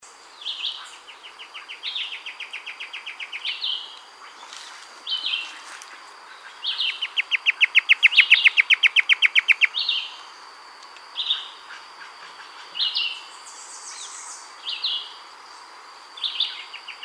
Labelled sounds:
Black-hooded Antwren (Formicivora erythronotos)
- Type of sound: song,male
- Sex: male
- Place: 6km north of Perequê, RJ, Brazil
- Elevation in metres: 10
- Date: 2001-09-10 09:13
- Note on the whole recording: Overgrown abandoned banana plantation near humid forest